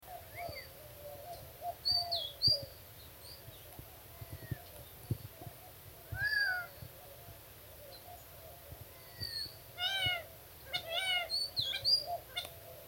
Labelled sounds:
Verdin (Auriparus flaviceps)
- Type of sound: song
- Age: adult
- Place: Ehrenberg, La Paz County, Arizona, United States
- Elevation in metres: 70
- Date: 2020-05-06 06:00
- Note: Adult bird singing from mesquite near dirt road on the edge of a planted mesquite conservation area